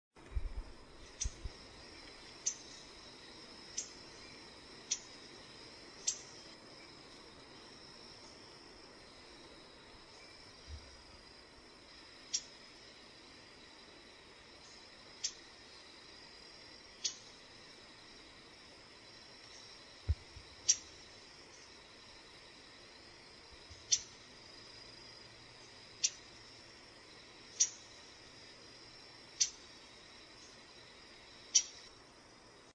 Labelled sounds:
Black-goggled Tanager (Trichothraupis melanops)
- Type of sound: call
- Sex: female, male
- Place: Iguazú, Misiónes, Argentina
- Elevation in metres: 190
- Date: 1998-08-07 08:00
- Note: Calls of a pair tanagers perched in low trees and shrubs above a swarm of army ants ("corrección"). In Misiones I was helped first by Darío Yzurieta, and many park rangers like Miguel Castelino, Carlos Saibene, Julián Alonso, Pedro Prieto an others